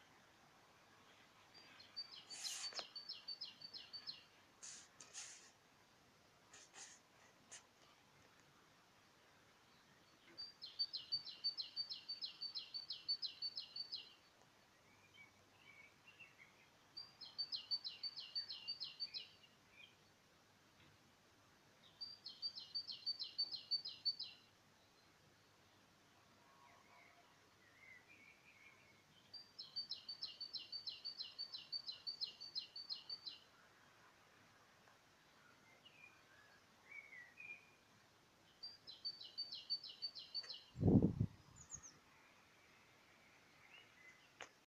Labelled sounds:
Great Tit (Parus major)
- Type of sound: song